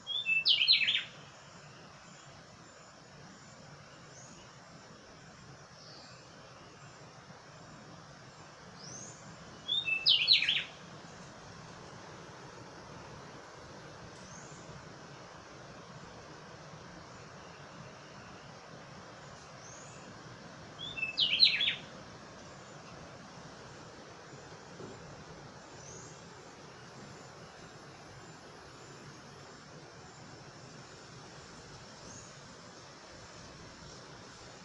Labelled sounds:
Rufous-breasted Wren (Pheugopedius rutilus)
- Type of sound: song